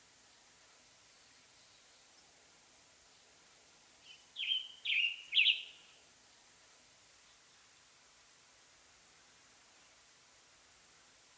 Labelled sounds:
Western Tanager (Piranga ludoviciana)
- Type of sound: song